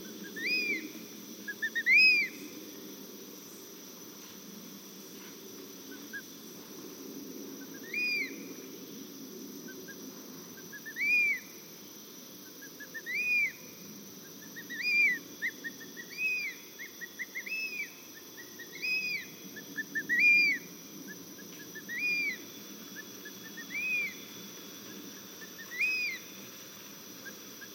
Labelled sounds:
Black Hawk-Eagle (Spizaetus tyrannus)
- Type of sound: call
- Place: RPPN Serra Bonita, Camacan, Bahia., Brazil
- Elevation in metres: 850
- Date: 2017-03-24 09:00